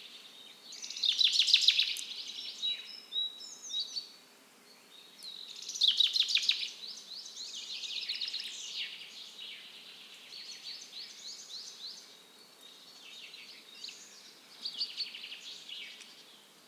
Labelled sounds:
Common Chaffinch (Fringilla coelebs)
- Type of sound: song